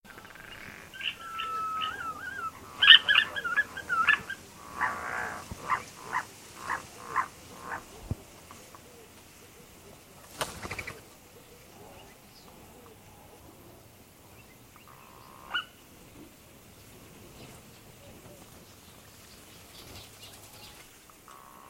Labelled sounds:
African Green Pigeon (Treron calvus)
- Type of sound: call
- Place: Grahamstown, Western District, Eastern Cape, South Africa
- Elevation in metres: 600
- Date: 2016-05-28 15:30
- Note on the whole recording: Part of a group of about 36 African Green Pigeons sitting on an overhead cable and calling and some flying around in a suburb near a large bush with berries that they eat